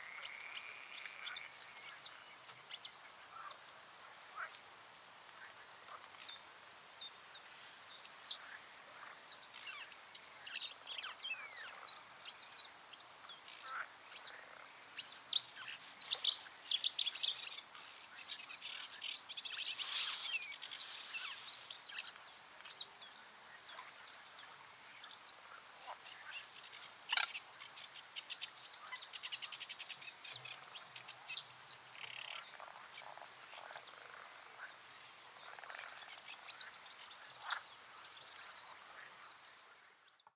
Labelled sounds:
Western Yellow Wagtail (Motacilla flava)